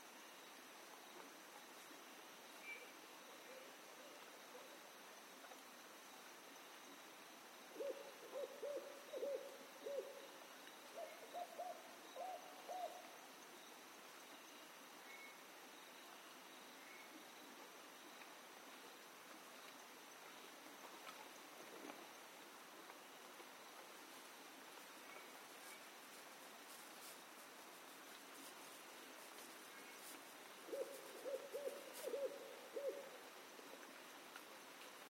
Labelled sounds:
Fulvous Owl (Strix fulvescens)